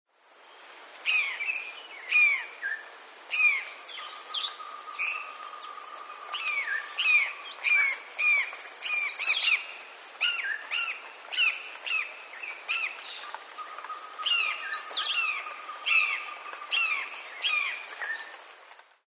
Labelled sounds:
Brown Jay (Psilorhinus morio)
- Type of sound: call
- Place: Las Delicias, Nicaragua
- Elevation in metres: 0